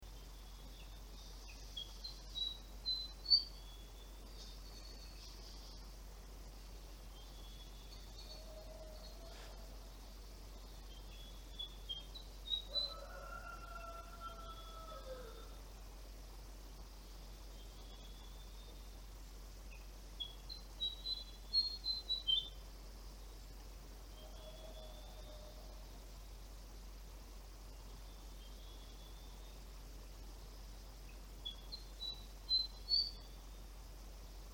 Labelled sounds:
White-throated Fantail (Rhipidura albicollis)
- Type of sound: call, song
- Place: Loleygaon, West Bengal, India
- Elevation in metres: 1700
- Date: 2018-04-15 04:44